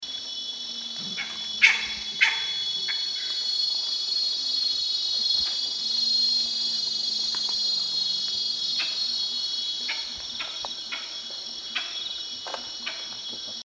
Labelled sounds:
Dark-winged Trumpeter (Psophia viridis)
- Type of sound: call
- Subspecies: viridis
- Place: Parque Nacional da Amazônia, Brazil
- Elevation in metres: 90
- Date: 2019-08-29 07:30